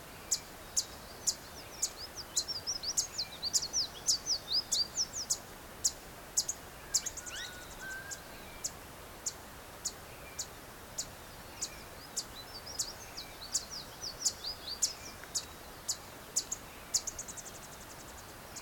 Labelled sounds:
Common Bush Tanager (Chlorospingus flavopectus)
- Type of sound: song